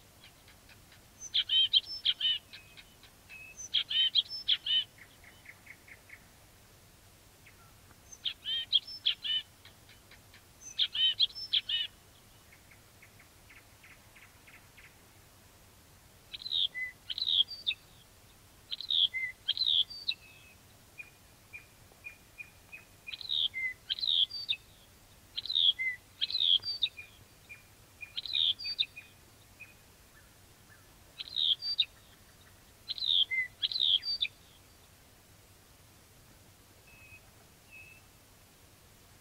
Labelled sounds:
Blyth's Reed Warbler (Acrocephalus dumetorum)